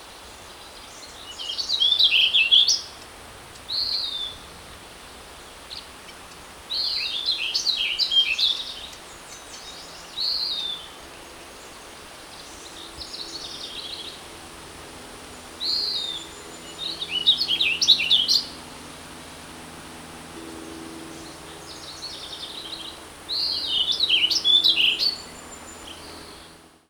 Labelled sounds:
Warbling Vireo (Vireo gilvus)